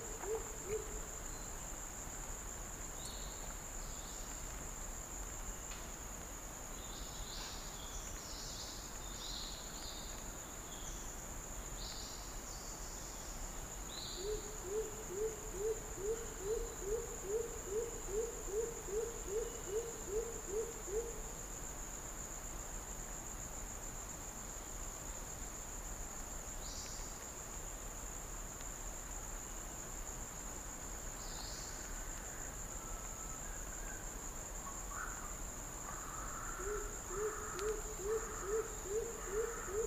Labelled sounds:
Lemon Dove (Columba larvata)
- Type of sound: song